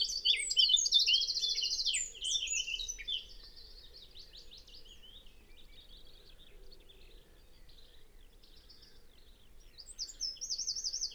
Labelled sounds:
Eurasian Blackcap (Sylvia atricapilla)
- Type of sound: song